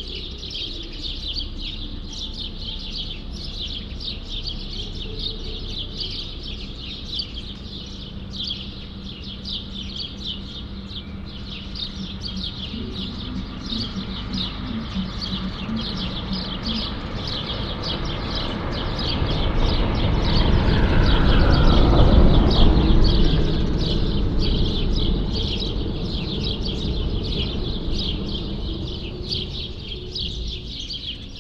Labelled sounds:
House Sparrow (Passer domesticus)
- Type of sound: song